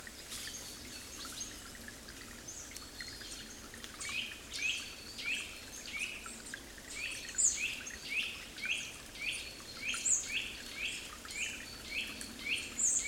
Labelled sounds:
Hawfinch (Coccothraustes coccothraustes)
- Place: Panczarewo (near Pancharevo), Sofia, Sofia City Province, Bulgaria
- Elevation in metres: 800
- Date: 2021-04-09 16:30
- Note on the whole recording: According to BirdNET these are Erithacus rubecula and Coccothraustes coccothraustes with perhaps a background of Sitta europea. Field recording carried out with a Zoom H4n Pro recorder & EM272 omni-directional mics. High-pass filter & normalisation of peak amplitude at -2dB